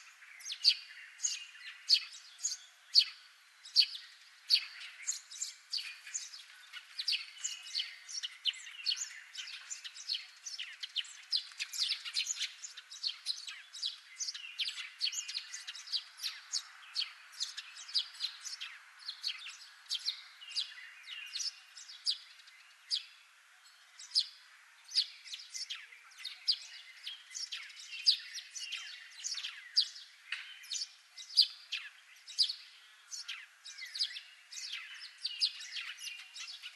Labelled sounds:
Eurasian Tree Sparrow (Passer montanus)